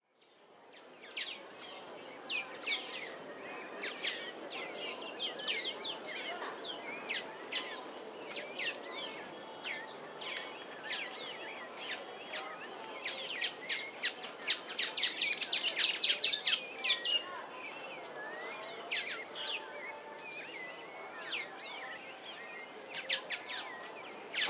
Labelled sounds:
Blue-grey Tanager (Thraupis episcopus)
- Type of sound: song
- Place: Mariato District (near Santiago), Provincia de Veraguas, Panama
- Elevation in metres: 20
- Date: 2020-03-13 18:00